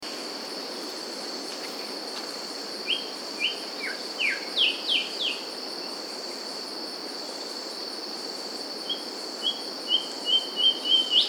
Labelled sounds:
Vogelkop Whistler (Pachycephala meyeri)
- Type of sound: song
- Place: Arfak Mountains, near Mokwan Village, West Papua, Indonesia
- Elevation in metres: 1300
- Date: 2013-08-09 09:07
- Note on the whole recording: I am 95% sure this is the same individual as XC163216 (which was not seen vocalising). This is a response to playback